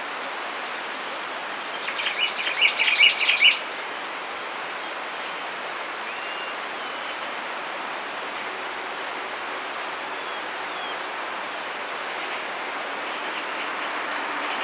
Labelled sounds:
Rufous Sibia (Heterophasia capistrata)